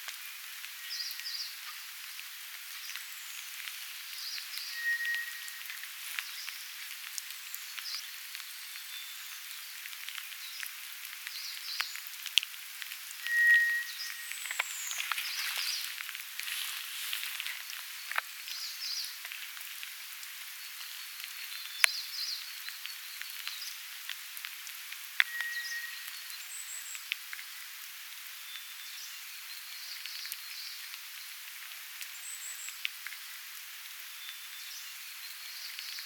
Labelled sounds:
White's Thrush (Zoothera aurea)
- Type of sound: song